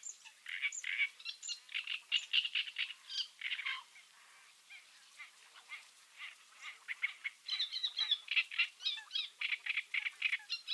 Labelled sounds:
Great Reed Warbler (Acrocephalus arundinaceus)
- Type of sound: song